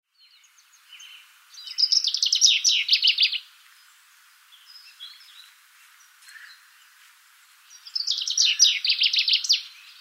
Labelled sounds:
Common Chaffinch (Fringilla coelebs)
- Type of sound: song
- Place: Engelenberg N, Meijendel, Wassenaar, ZH, Netherlands
- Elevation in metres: 7
- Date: 2014-03-04 08:10